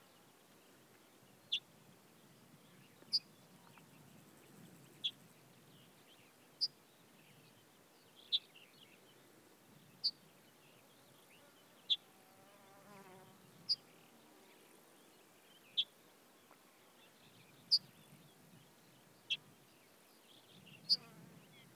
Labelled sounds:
Red-headed Bunting (Emberiza bruniceps)
- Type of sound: call
- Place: Taukum Desert, Kazakhstan
- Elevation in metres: 400
- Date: 2022-06-15 08:39